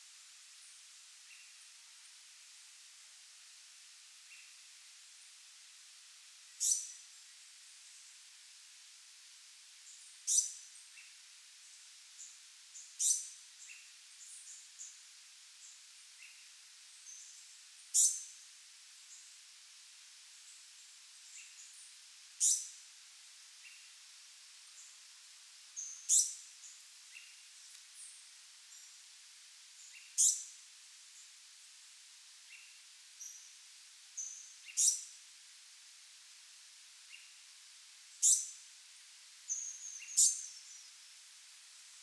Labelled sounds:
Black-cheeked Gnateater (Conopophaga melanops)
- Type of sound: alarm call